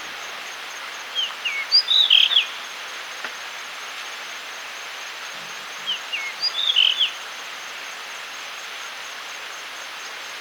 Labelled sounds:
Pied Bush Chat (Saxicola caprata)